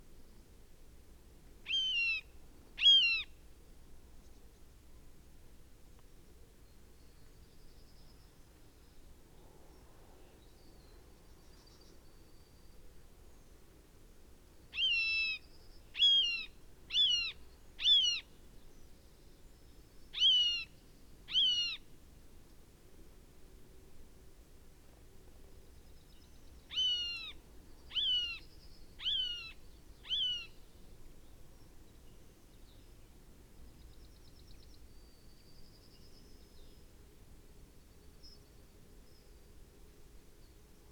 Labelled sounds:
Common Buzzard (Buteo buteo)
- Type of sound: call
- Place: Ryedale District (near Weaverthorpe), North Yorkshire, England, United Kingdom
- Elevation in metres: 120
- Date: 2015-08-06 06:22